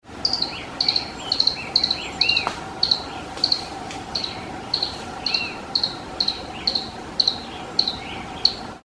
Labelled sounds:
White-throated Treerunner (Pygarrhichas albogularis)
- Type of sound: call
- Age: adult
- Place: Curacaví, Melipilla, Región Metropolitana, Chile
- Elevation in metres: 440
- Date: 2020-12-28 11:00